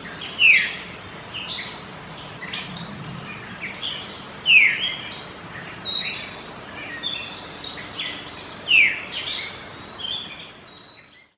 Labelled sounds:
Veery (Catharus fuscescens)
- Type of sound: call